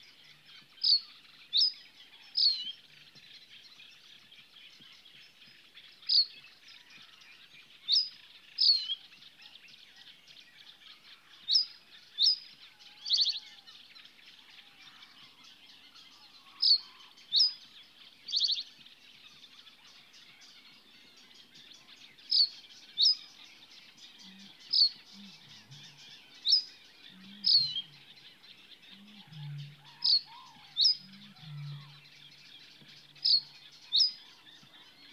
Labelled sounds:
Common Reed Bunting (Emberiza schoeniclus)
- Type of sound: song
- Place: Hjälstaviken, Enköping, Sweden
- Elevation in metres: 0
- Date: 2015-06-06 01:29